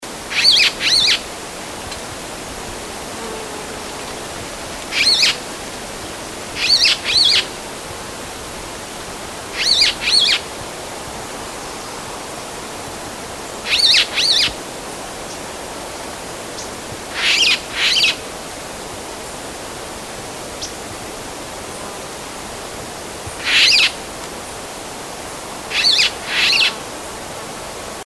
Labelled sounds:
Dwarf Jay (Cyanolyca nanus)
- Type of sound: song
- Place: La Cumbre, Cerro San Felipe, Oaxaca, Mexico
- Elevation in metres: 2800
- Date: 2009-03-06